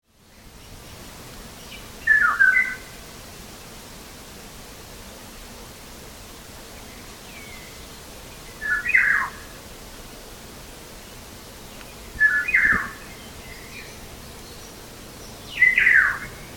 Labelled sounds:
Eurasian Golden Oriole (Oriolus oriolus)
- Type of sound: song
- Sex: male
- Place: Borovata gora, Strelcha, Pazardzhik Province, Bulgaria
- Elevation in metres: 480
- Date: 2015-05-23 14:00